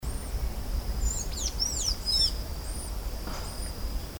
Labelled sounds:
Golden-chevroned Tanager (Thraupis ornata)
- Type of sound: song
- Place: Parque Nacional Itatiaia (Hotel Simon), Rio de Janeiro, Brazil
- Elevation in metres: 1080
- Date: 2004-02-22